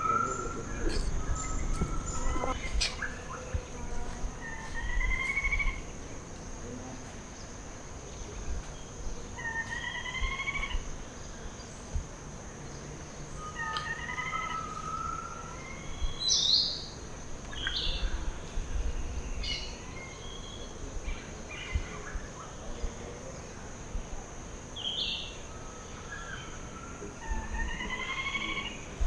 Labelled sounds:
Little Cuckoo (Coccycua minuta)
- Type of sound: call